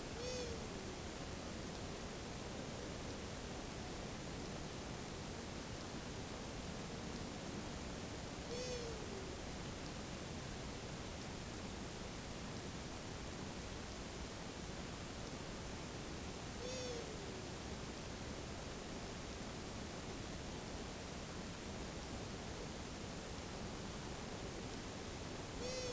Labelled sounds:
Long-eared Owl (Asio otus)
- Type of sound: song